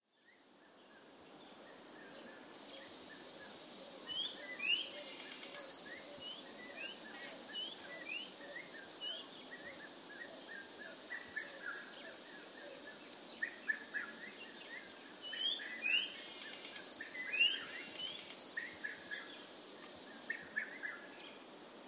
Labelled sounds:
Dark-backed Weaver (Ploceus bicolor)
- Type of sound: song
- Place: Phinda Forest Lodge, KwaZulu-Natal, South Africa
- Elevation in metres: 70
- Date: 2016-11-25 12:00
- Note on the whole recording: No filtering. Habitat: Sand Forest. Nest-building display